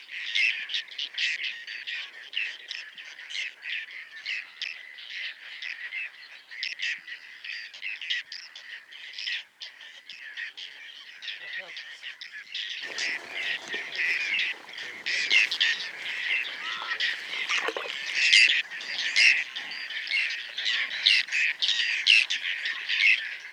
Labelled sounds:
Whiskered Tern (Chlidonias hybrida)
- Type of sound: alarm call, call, flight call
- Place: Saint-Joachim, Loire-Atlantique, Pays de la Loire, France
- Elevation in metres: 0
- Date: 2019-06-09 00:00